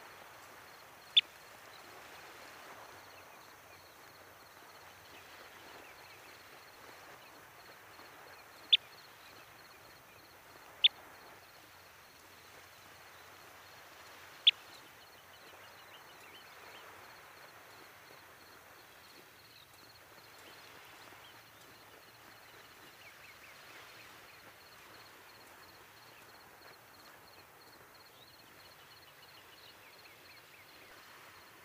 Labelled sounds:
Wilson's Plover (Charadrius wilsonia)
- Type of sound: call